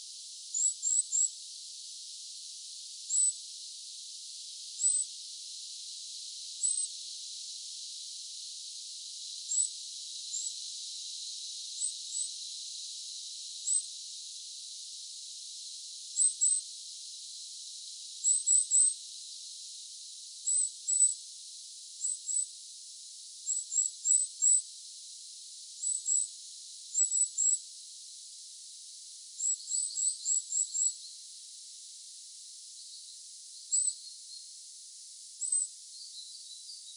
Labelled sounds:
Goldcrest (Regulus regulus)
- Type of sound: call